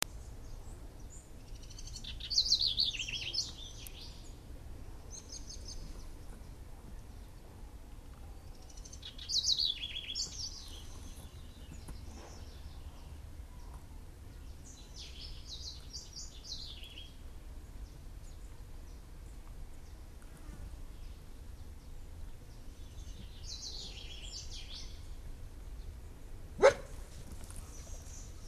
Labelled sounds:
House Wren (Troglodytes aedon)
- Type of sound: song
- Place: Urubamba, Cuzco, Peru
- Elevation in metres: 2885